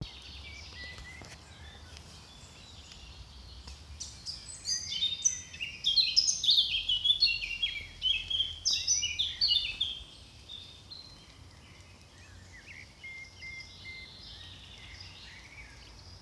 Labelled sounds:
Eurasian Blackcap (Sylvia atricapilla)
- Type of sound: call, song
- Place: Baden-Württemberg (near Freiburg im Breisgau), Freiburg, Baden-Württemberg, Germany
- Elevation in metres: 240
- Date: 2017-06-04 08:44
- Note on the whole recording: Bird not seen; Calling from the canopy